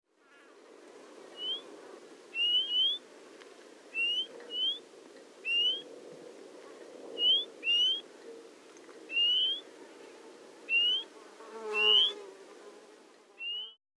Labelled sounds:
Bar-tailed Lark (Ammomanes cinctura)
- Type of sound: alarm call
- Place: Fderik, Tiris Zemmour, Mauritania
- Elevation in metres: 340
- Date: 1999-04-10 18:00